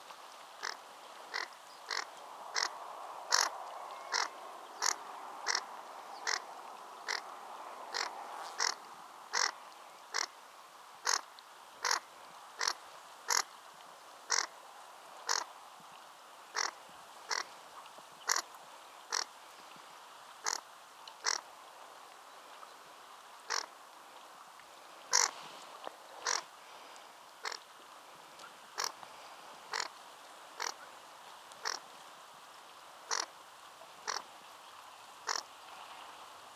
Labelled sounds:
Barrow's Goldeneye (Bucephala islandica)
- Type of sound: alarm call, call
- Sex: female
- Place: Northeastern Region, Iceland
- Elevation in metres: 280
- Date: 2018-07-31 06:00